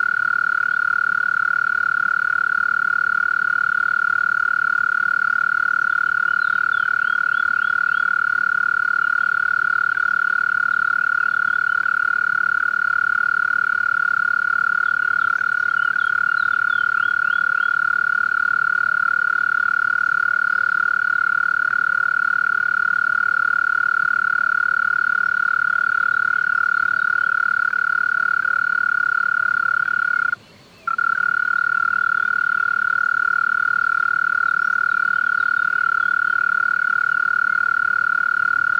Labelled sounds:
European mole cricket (Gryllotalpa gryllotalpa)
- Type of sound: song